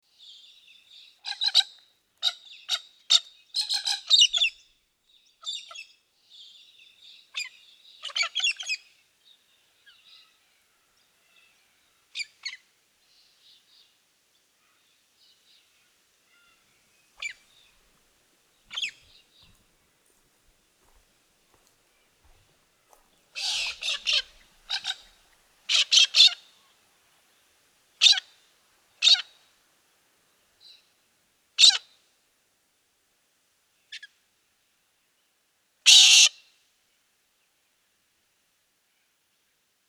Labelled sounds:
Galah (Eolophus roseicapilla)
- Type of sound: call
- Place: Lake Hattah, Hattah-Kulkyne National Park, Victoria, Australia
- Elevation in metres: 50
- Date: 2016-01-17 19:00
- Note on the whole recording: calls from several birds coming in to a large roost at the edge of the lake. The several screeching calls interspersed could be from young birds